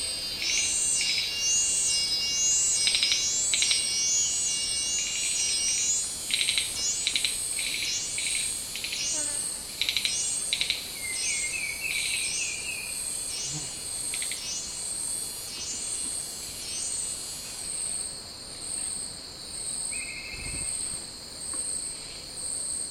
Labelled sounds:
Lawrence's Thrush (Turdus lawrencii)